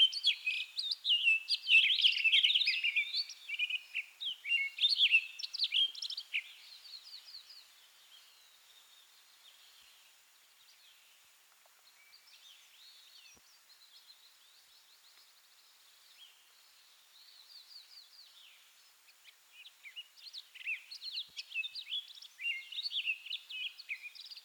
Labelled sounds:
Townsend's Solitaire (Myadestes townsendi)
- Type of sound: song